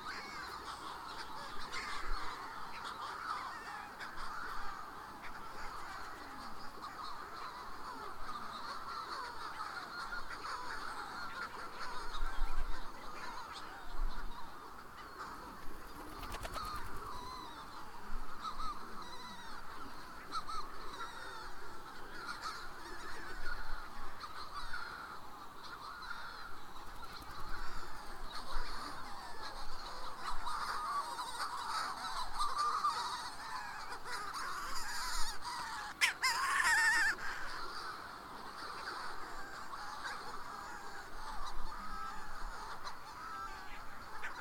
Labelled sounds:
Manx Shearwater (Puffinus puffinus)